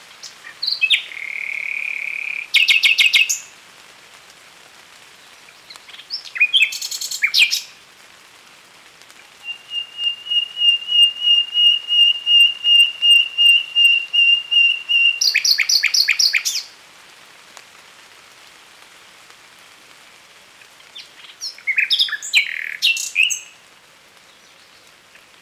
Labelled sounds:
Common Nightingale (Luscinia megarhynchos)
- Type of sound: song